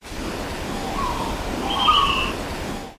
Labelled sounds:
Tiny Tyrant-Manakin (Tyranneutes virescens)
- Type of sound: call
- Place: Rio Grande forest reserve, Bolívar, Venezuela
- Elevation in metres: 160